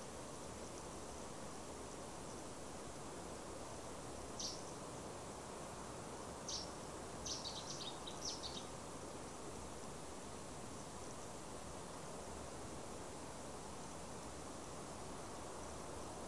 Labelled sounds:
Cetti's Warbler (Cettia cetti)
- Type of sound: song